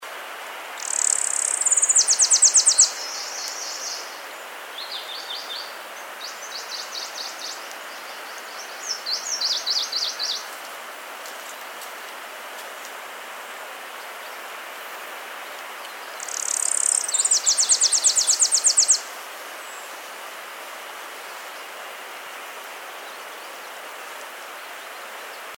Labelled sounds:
Sichuan Leaf Warbler (Phylloscopus forresti)
- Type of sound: song
- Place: Wu Yi-Peng, Sichuan, China
- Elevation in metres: 2350
- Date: 2006-04-24 10:30